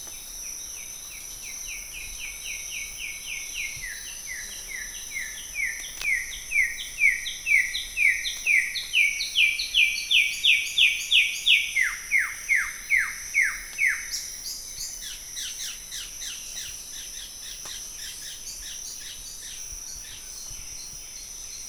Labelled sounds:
Olive Tanager (Chlorothraupis frenata)
- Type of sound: song
- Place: RN La Isla Escondida, Colombia
- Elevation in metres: 850
- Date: 2020-01-08 06:30